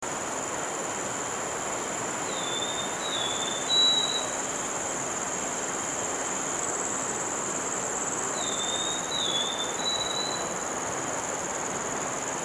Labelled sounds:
Grey-headed Babbler (Stachyris poliocephala)
- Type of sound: song
- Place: Amo, Temburong District, Brunei
- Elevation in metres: 100
- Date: 2019-05-01 07:00